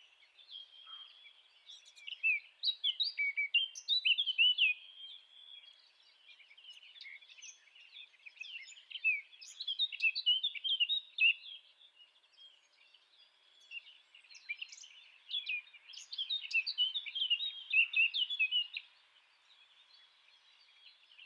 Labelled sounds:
Eurasian Blackcap (Sylvia atricapilla)
- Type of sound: song